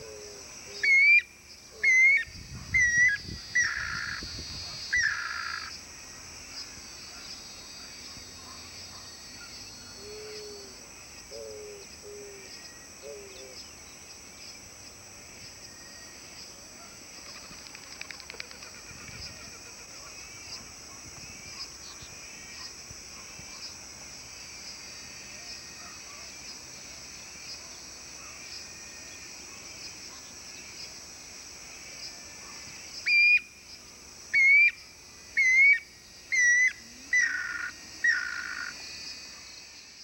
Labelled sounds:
Guira Cuckoo (Guira guira)
- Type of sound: call